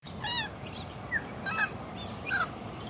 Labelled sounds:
Silver Gull (Chroicocephalus novaehollandiae)
- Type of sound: call
- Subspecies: forsteri
- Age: juvenile
- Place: Nightcliff, Darwin Municipality, Northern Territory, Australia
- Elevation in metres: 10
- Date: 2021-07-04 07:07
- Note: plaintive call of immature